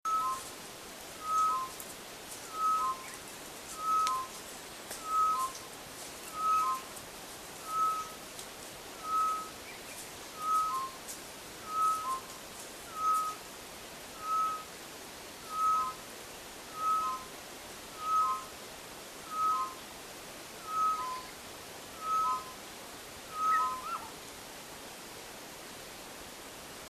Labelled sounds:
Tropical Boubou (Laniarius major)
- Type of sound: duet, song
- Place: Noru Moru Lodge, near Mt Kenya, Kenya
- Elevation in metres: 1950
- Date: 2011-04-25